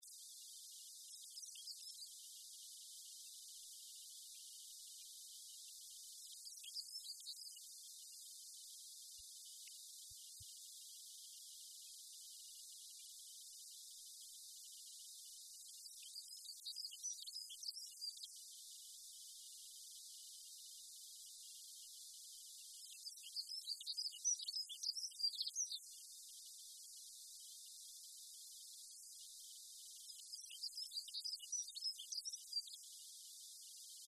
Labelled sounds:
Dunnock (Prunella modularis)
- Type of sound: song
- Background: Tui (Prosthemadera novaeseelandiae)
- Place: Sandspit, Auckland, Auckland, New Zealand
- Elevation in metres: 50
- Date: 2012-12-26 10:20
- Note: Minor high pass filtering and increase in gain